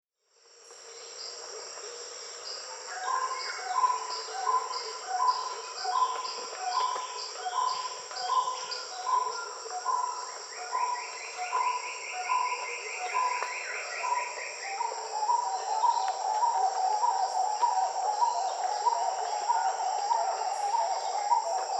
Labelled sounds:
Marbled Wood Quail (Odontophorus gujanensis)
- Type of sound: duet, song
- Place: Esquinas lodge, Piedras Blancas NP, Puntarenas, Costa Rica
- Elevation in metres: 100
- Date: 2010-03-20 06:25
- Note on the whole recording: (Background: Black-throated Trogon, Cocoa Woodcreeper)